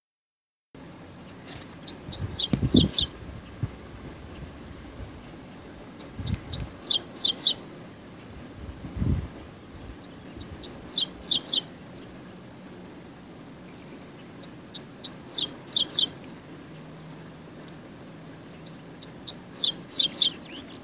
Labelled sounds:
Dickcissel (Spiza americana)
- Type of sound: song
- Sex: male
- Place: Cañon City, Fremont, Colorado, United States
- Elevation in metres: 1600
- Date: 2013-06-20 19:00